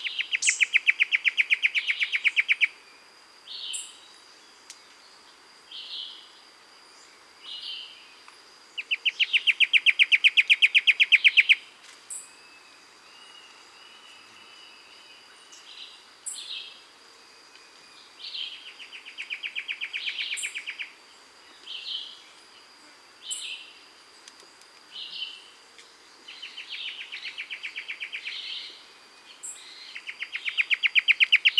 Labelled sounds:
Black-hooded Antwren (Formicivora erythronotos)